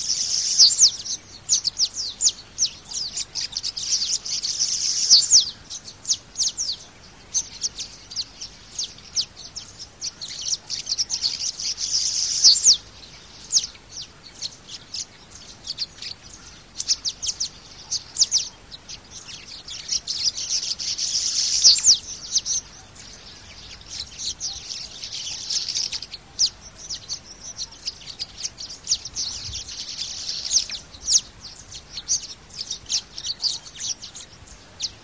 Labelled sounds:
Blue-and-white Swallow (Pygochelidon cyanoleuca)